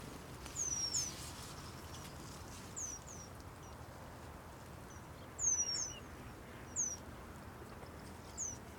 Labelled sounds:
Eurasian Penduline Tit (Remiz pendulinus)
- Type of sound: call
- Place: Gmina Rydzyna (near Dąbcze), leszczyński, Greater Poland Voivodeship, Poland
- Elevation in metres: 90
- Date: 2021-11-12 09:50